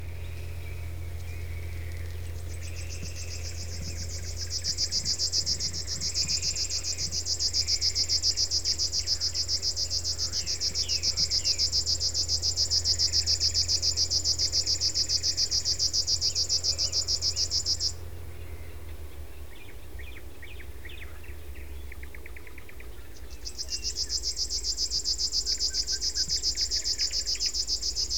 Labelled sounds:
River Warbler (Locustella fluviatilis)
- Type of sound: song
- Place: Åmosen, Ollerup, Svendborg Municipality, Region of Southern Denmark, Denmark
- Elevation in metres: 10
- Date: 1992-06-09 21:00